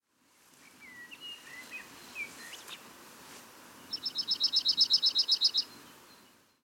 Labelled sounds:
Cirl Bunting (Emberiza cirlus)
- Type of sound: song
- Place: Charnecles, France
- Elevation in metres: 350
- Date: 2006-05-04 10:00